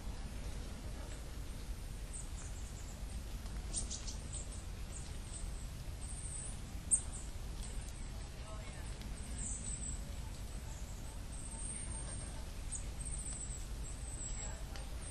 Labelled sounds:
Chestnut-backed Chickadee (Poecile rufescens)
- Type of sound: call